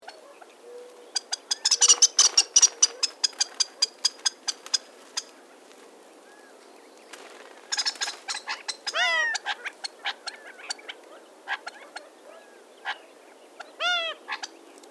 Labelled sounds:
Gambel's Quail (Callipepla gambelii)
- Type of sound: call, song
- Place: United States Devil's Kitchen, Colorado National Monument, Mesa Co., Colorado, United States
- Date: 2008-05-17 08:30